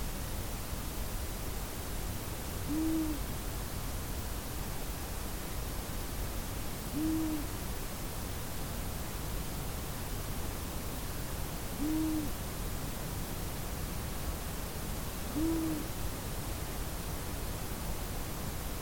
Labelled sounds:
Long-eared Owl (Asio otus)
- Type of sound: song